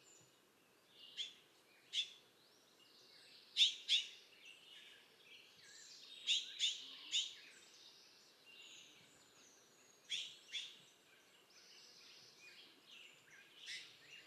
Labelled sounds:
Mexican Jay (Aphelocoma wollweberi)
- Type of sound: call